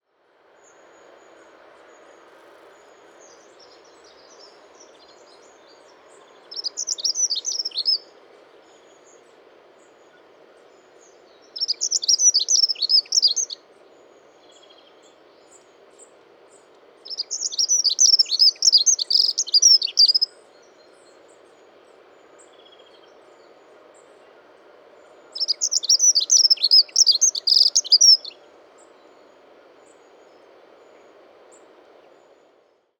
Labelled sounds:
Dunnock (Prunella modularis)
- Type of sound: song
- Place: Arrondissement Turnhout (near Geel), Antwerpen, Vlaams Gewest, Belgium
- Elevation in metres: 20
- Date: 2022-03-04 09:15